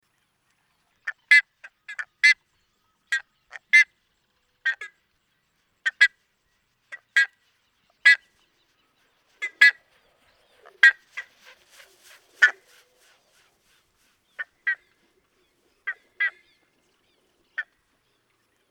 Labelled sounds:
Buff-necked Ibis (Theristicus caudatus)
- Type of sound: call
- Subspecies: caudatus
- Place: Pousada Piuval, Transpantaneira km 12, MT, Brazil
- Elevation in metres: 120
- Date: 2012-10-11 13:00
- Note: natural vocalizations; calls from a flyover pair of birds moving through open savanna-like habitat with patches of marshy land